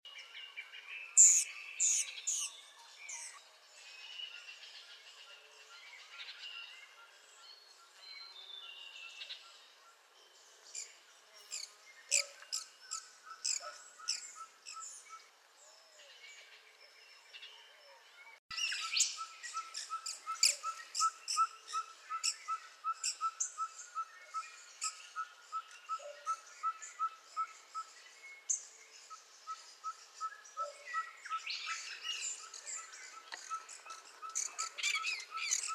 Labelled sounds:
Berylline Hummingbird (Saucerottia beryllina)
- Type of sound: call
- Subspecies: viola
- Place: Reserva Ecológica Sierra de San Juan--La Noria, Nayarit, Mexico
- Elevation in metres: 1100
- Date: 2019-04-24 09:51